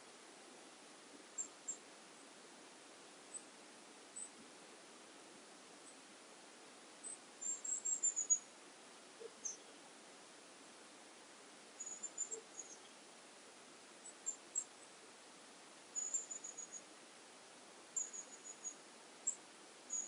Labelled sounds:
European Crested Tit (Lophophanes cristatus)
- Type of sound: call